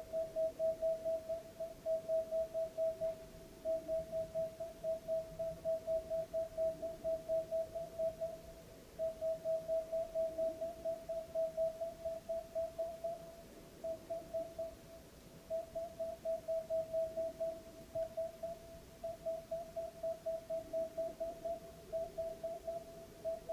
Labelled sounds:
Boreal Owl (Aegolius funereus)